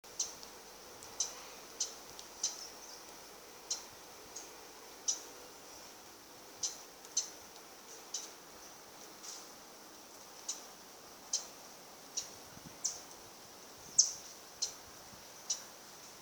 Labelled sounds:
Wilson's Warbler (Cardellina pusilla)
- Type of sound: call
- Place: Parque Arqueológico Ruinas de Copán, Copán Ruinas, Copán, Honduras
- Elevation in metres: 600
- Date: 2014-12-26 13:00